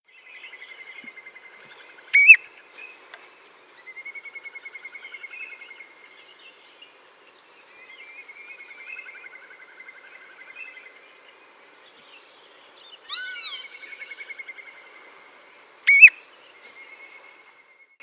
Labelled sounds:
Common Ringed Plover (Charadrius hiaticula)
- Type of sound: alarm call, call
- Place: Kvelia, Lierne, Trøndelag, Norway
- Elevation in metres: 320
- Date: 2020-06-21 23:25